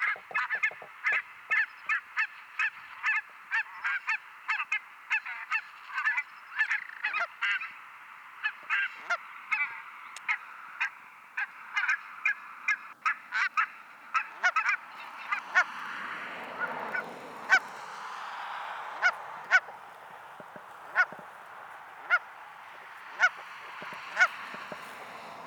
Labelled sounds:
Barnacle Goose (Branta leucopsis)